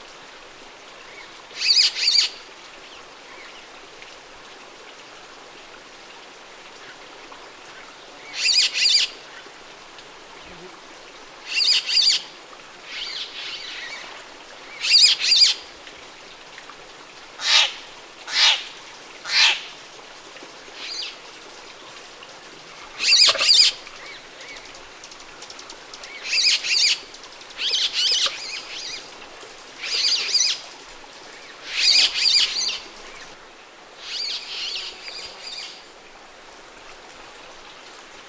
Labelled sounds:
Dwarf Jay (Cyanolyca nanus)
- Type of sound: call